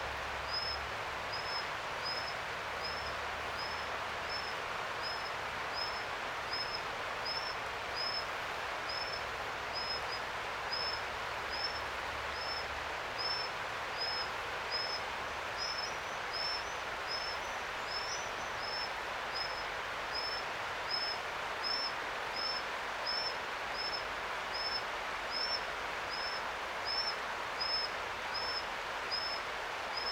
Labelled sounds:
Common Sandpiper (Actitis hypoleucos)